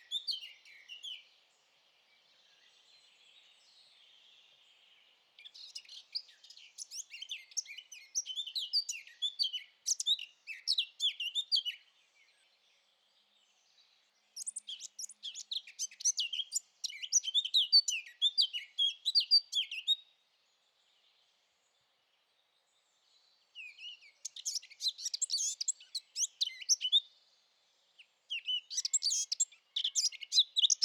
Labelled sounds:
Eurasian Blackcap (Sylvia atricapilla)
- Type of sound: song